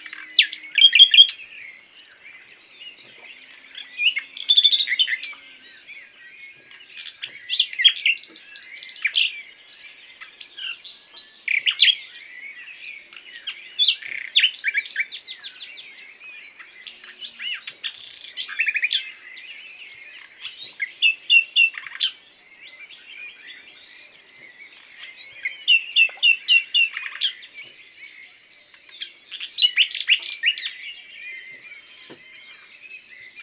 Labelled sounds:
Common Nightingale (Luscinia megarhynchos)
- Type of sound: song